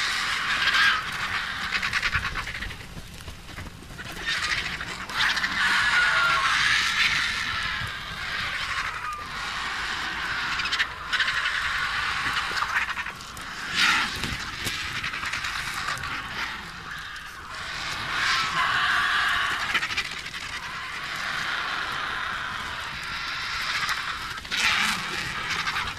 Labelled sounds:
Griffon Vulture (Gyps fulvus)
- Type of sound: call